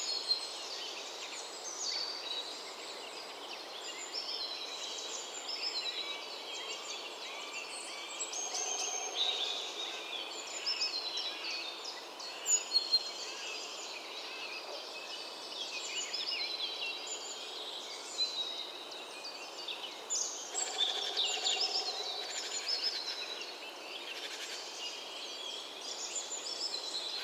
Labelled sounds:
Great Spotted Woodpecker (Dendrocopos major)
- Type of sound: drumming